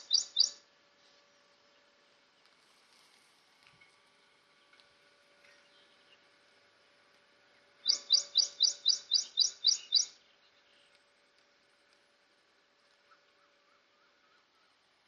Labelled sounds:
Ashy Prinia (Prinia socialis)